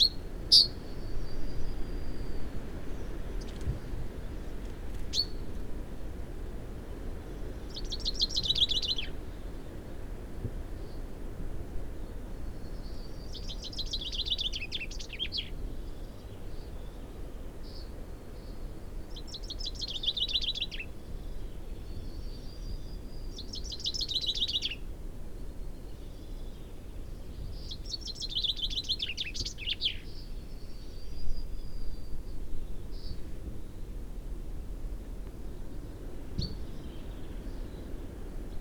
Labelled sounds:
Yellowhammer (Emberiza citrinella)
- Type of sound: call